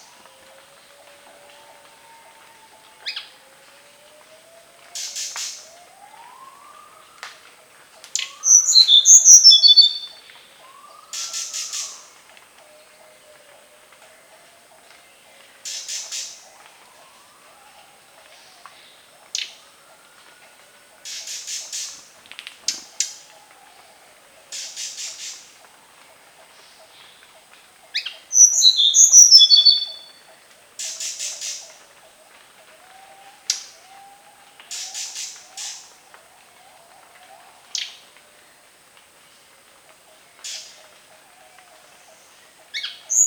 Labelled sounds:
Indochinese Blue Flycatcher (Cyornis sumatrensis)